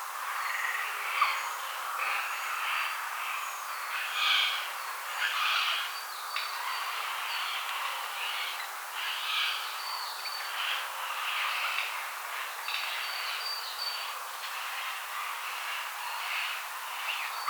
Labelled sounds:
Eurasian Jay (Garrulus glandarius)